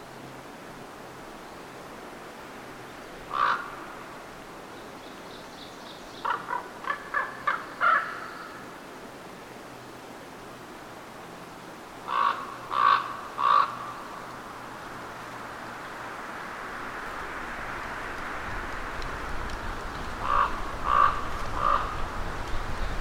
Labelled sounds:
Northern Raven (Corvus corax)
- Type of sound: call